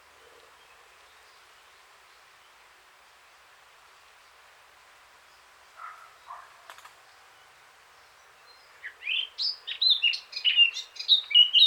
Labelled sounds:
Eurasian Blackcap (Sylvia atricapilla)